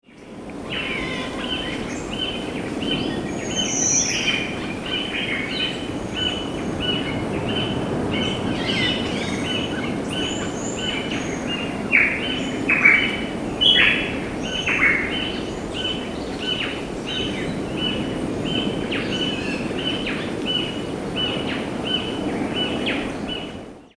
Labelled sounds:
Pacific Kingfisher (Todiramphus sacer)
- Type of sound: call
- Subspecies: manuae
- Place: Fituta, Manu'a, United States
- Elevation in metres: 500
- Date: 2014-02-05 10:00
- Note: Endemic race manuae to the Manu'a islands. Continual calling throughout recording